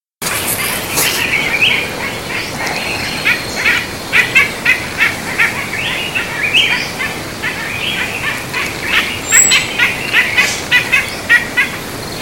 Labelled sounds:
White-throated Bulbul (Alophoixus flaveolus)
- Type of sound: call
- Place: Umrangso, Dima Hasao, Assam, India
- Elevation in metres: 650
- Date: 2013-11-13 09:00